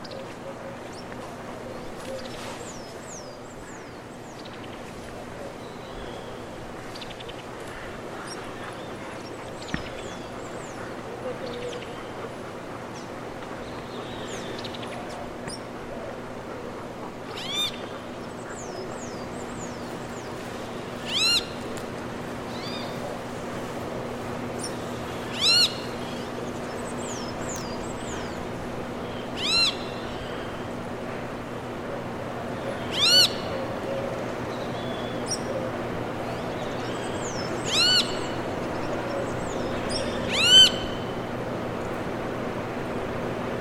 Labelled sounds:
Great Kiskadee (Pitangus sulphuratus)
- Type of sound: call